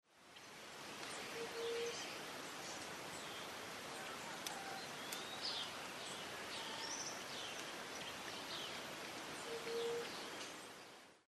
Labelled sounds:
White-tipped Dove (Leptotila verreauxi)
- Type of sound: song
- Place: La Victoria (near Simoras), Macara, Loja, Ecuador
- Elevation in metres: 550
- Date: 2021-10-22 07:00